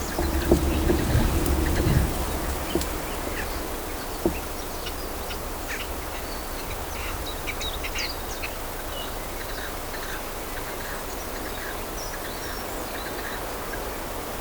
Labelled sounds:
Red-legged Partridge (Alectoris rufa)
- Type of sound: song
- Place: Niton, Isle of Wight, England, United Kingdom
- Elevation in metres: 90
- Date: 2021-04-01 07:38
- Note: Series. Clearest at 00:07. No modifying